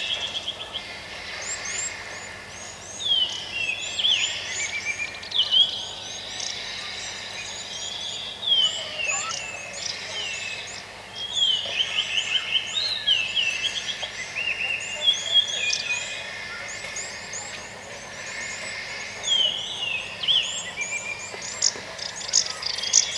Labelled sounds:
Bearded Scrub Robin (Cercotrichas quadrivirgata)
- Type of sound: song